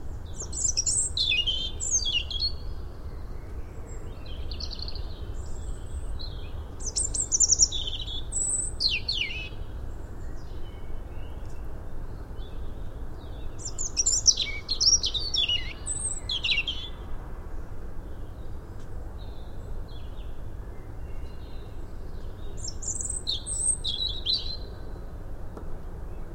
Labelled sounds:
European Robin (Erithacus rubecula)
- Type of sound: song
- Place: F44 - LA-CHAPELLE-SUR-ERDRE, center, France
- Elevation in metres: 30
- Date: 2016-01-01 07:00
- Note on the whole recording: wildtronics, duet